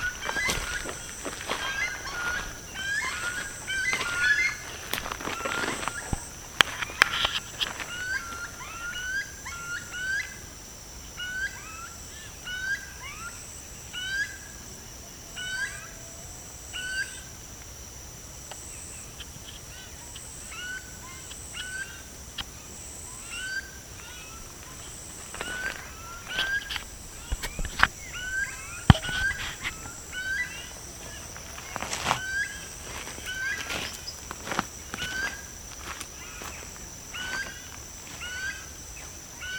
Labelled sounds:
Chestnut-winged Chachalaca (Ortalis garrula)
- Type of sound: song